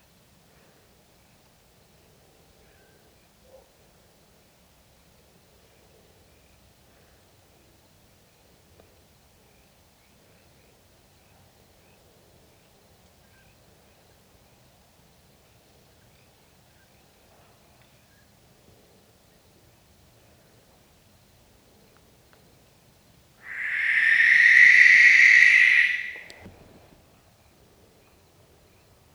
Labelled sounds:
Western Barn Owl (Tyto alba)